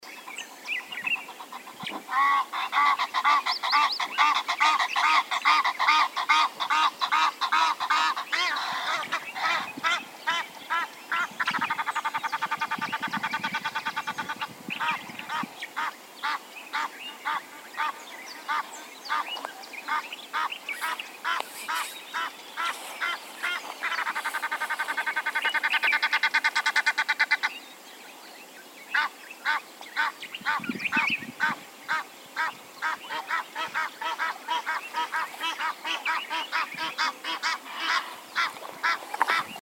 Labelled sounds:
Egyptian Goose (Alopochen aegyptiaca)
- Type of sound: call
- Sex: female, male
- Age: adult
- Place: Marloth Park, Mpumalanga, South Africa
- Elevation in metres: 240
- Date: 2018-11-19 06:00